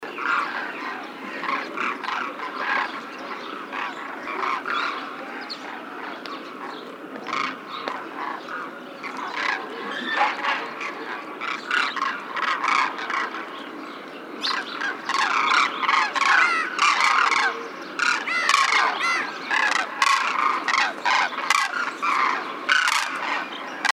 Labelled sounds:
Demoiselle Crane (Grus virgo)
- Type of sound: flight call
- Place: Khichan, Jodhpur, Rajasthan, India
- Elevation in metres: 220
- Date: 2014-01-16 08:16